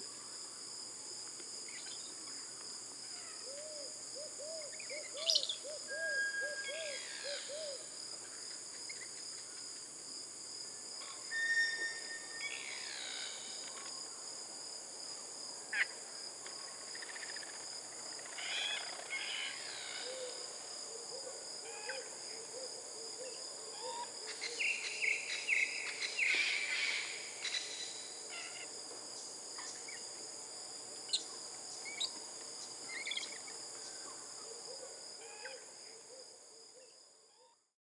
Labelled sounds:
Eclectus Parrot (Eclectus roratus)
- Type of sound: call